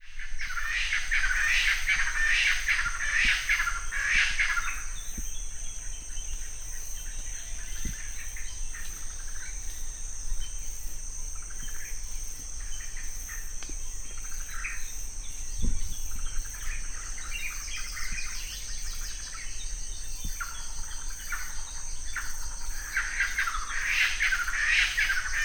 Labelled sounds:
Ahanta Spurfowl (Pternistis ahantensis)
- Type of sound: call
- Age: adult
- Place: Atewa Range Forest Reserve, Eastern Region, Ghana
- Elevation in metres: 340
- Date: 2023-11-19 07:30
- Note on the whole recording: Calls from small group in thick cover right by track; not seen